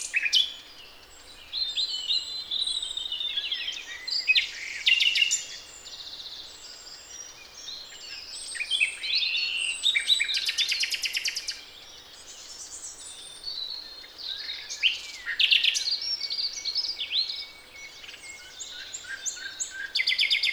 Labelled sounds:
Common Nightingale (Luscinia megarhynchos)
- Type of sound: song